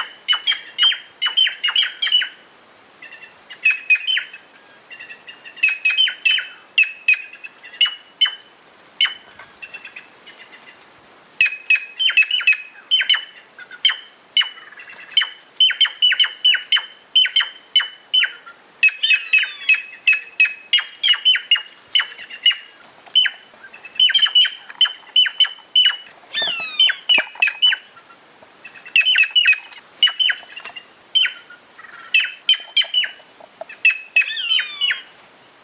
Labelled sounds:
White-naped Jay (Cyanocorax cyanopogon)